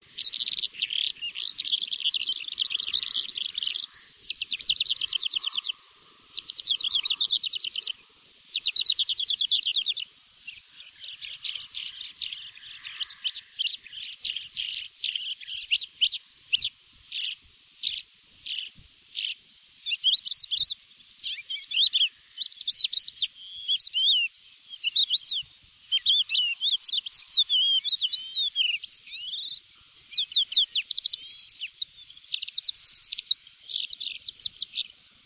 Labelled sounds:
Thekla's Lark (Galerida theklae)
- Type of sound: song
- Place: Zaida, Khenifra Province, Meknes-Tafilalet, Morocco
- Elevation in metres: 1500
- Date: 2012-04-28 06:00